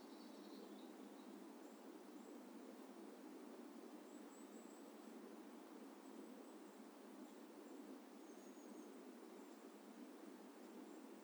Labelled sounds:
Long-tailed Tit (Aegithalos caudatus)
- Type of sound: alarm call, call, song
- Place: Bobingen / Schwettinger -in Bayern, Germany
- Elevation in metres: 516
- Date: 2020-11-02